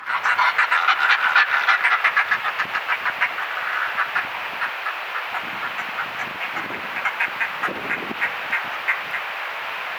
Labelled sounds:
Northern Fulmar (Fulmarus glacialis)
- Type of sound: call
- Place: Old Hunstanton, Norfolk, England, United Kingdom
- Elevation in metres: 10
- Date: 2020-05-16 9:46
- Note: Comments: Five birds in the recording; bird in a colony, same colony as XC558932 and XC559128. Recording modifications: HPF 700 Hz, 12 dB; normalised peak amplitude to -3.0 dB. Modified using Audacity. Recorded using Olympus LS-P1. Habitat (inc. vegetation and level): Cliffs near a sandy/rocky beach. Behaviour: Five birds roosting on a cliff shelf, responding to one another. Sex (with ID cues): N/A. Weather and other conditions: Sunny and windy morning. Comments on other birds: N/A